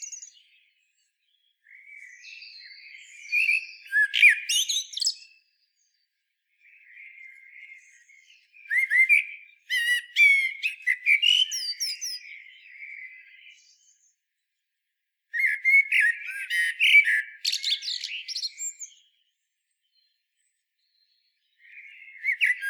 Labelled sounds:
Common Blackbird (Turdus merula)
- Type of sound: song